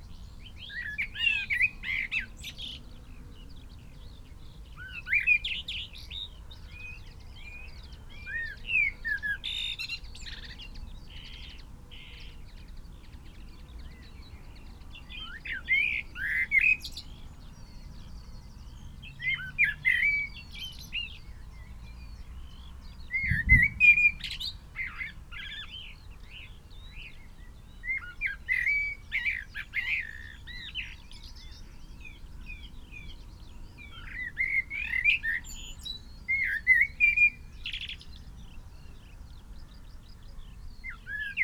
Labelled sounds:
Common Blackbird (Turdus merula)